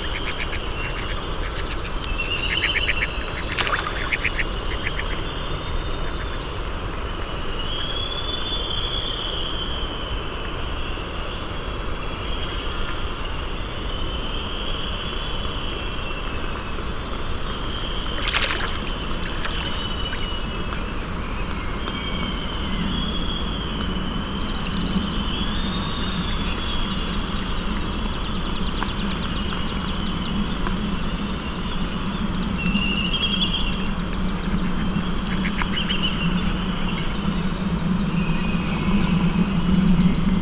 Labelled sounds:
Laysan Duck (Anas laysanensis)
- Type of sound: call